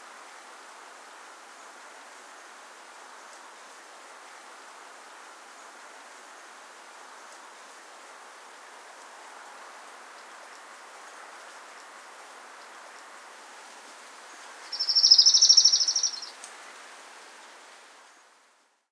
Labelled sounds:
Orange-crowned Warbler (Leiothlypis celata)
- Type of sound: song